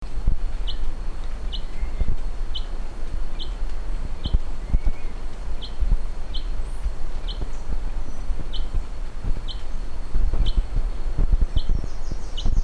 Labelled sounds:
Choco Tyrannulet (Zimmerius albigularis)
- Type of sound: subsong
- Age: adult
- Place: Distrito Metropolitano de Quito, Pichincha, Parroquia Nanegalito, Nueva Granada, Hacienda Los Yumbos, Ecuador
- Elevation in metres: 1600
- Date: 2020-08-16 07:50